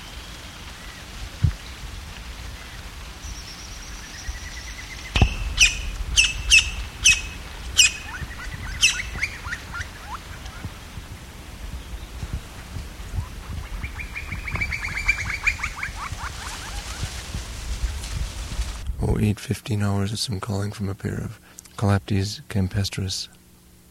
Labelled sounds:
Campo Flicker (Colaptes campestris)
- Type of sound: call